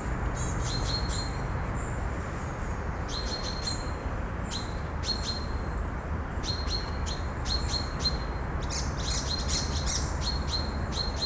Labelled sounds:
Common Chaffinch (Fringilla coelebs)
- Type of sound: alarm call